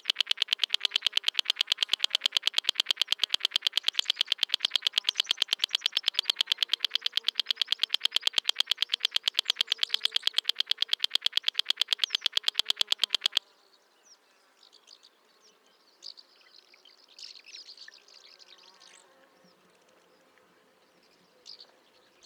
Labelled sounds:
Brown Bush Warbler (Locustella luteoventris)
- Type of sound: song